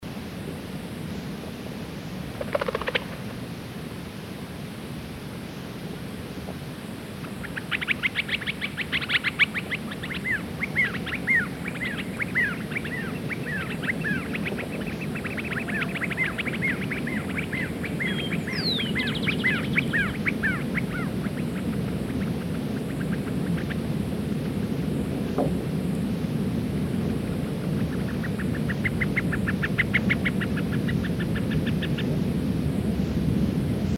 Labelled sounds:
Jameson's Snipe (Gallinago jamesoni)
- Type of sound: call, song
- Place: Pichincha: Loma Yanayacu Polylepis forest, Volcán Pichincha, Ecuador
- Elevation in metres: 3700
- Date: 1996-12-27